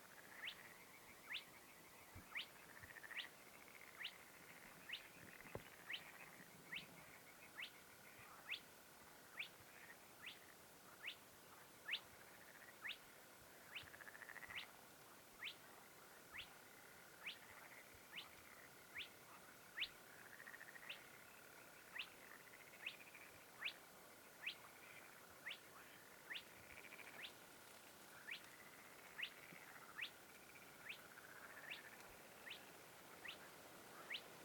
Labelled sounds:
Spotted Crake (Porzana porzana)
- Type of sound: song